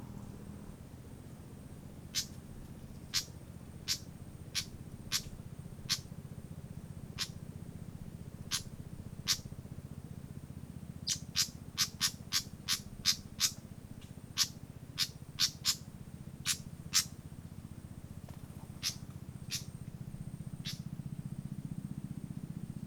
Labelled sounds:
Malaysian Pied Fantail (Rhipidura javanica)
- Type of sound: call
- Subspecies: longicauda
- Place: Kep East, magroves, Cambodia
- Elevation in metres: 0
- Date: 2013-04-23 15:47